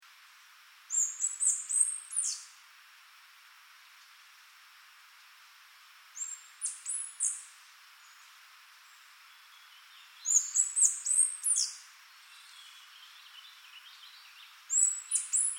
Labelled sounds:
Chestnut-capped Brushfinch (Arremon brunneinucha)
- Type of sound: call, song
- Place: Ciudad de Cuetzalan, Puebla, Mexico
- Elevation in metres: 1000
- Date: 2013-08-17 07:00
- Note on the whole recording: in the rain forest, early in the morning, sometimes in the afternoon